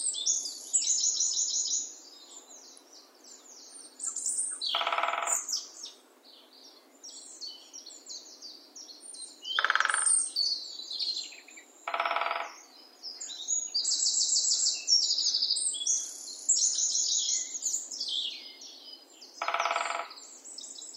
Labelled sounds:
Great Spotted Woodpecker (Dendrocopos major)
- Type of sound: drumming